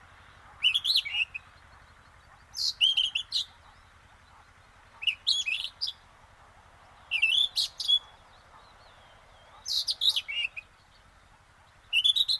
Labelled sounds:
Rufous-tailed Scrub Robin (Cercotrichas galactotes)
- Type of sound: song